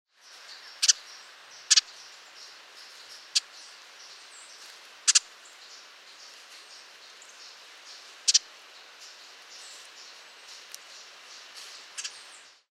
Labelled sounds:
Ruby-crowned Kinglet (Corthylio calendula)
- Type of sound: call
- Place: Stanardsville, Greene County, Virginia, United States
- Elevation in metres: 1100
- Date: 2017-10-18 14:30
- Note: Along a trail in deciduous forest